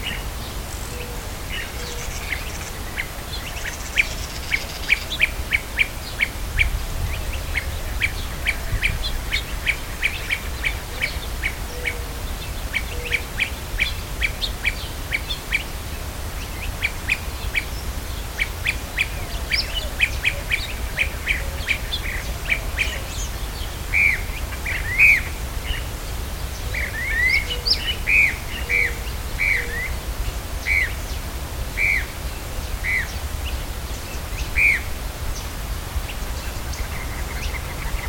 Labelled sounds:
Brown-crested Flycatcher (Myiarchus tyrannulus)
- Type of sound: call
- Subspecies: magister
- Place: Pontatoc Arroyo, Tucson, Pima County, Arizona, United States
- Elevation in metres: 850
- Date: 2019-07-04 07:00
- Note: Amplified in Audacity to -3.0dB peak. Recorded with RecForge II Pro app on Android. Rode VideoMicMe microphone. Dry Sonoran desert slope with mixed mesquite and cactus, along with some cottonwood and ironwood. Calling from interior of the taller trees. Calls were from the interaction with another individual, distantly heard in recording